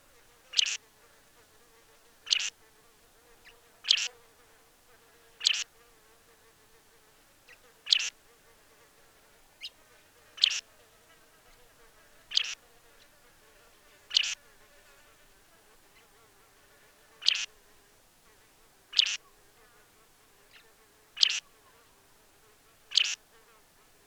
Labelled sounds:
Great Grey Shrike (Lanius excubitor)
- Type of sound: song